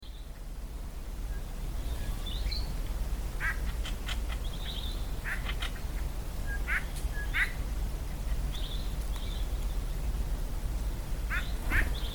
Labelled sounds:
Terrestrial Brownbul (Phyllastrephus terrestris)
- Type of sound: call
- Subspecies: intermedius
- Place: Inhaca island, Mozambique
- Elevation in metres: 20
- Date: 2012-06-17 11:15
- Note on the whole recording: Calls while feeding